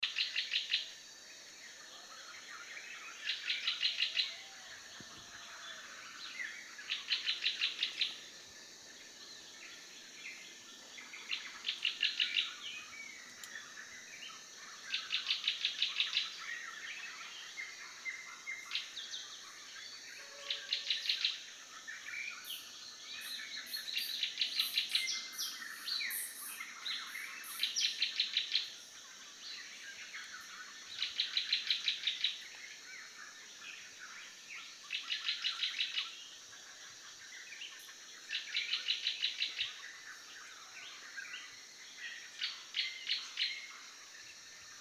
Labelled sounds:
Grey-backed Camaroptera (Camaroptera brevicaudata)
- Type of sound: song
- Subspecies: aschani
- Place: Primate Lodge, Kibale Forest National Park, Uganda
- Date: 2010-06-24 8:00